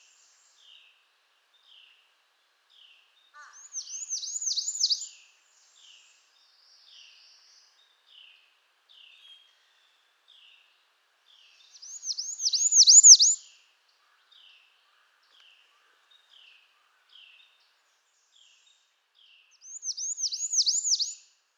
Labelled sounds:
American Redstart (Setophaga ruticilla)
- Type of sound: song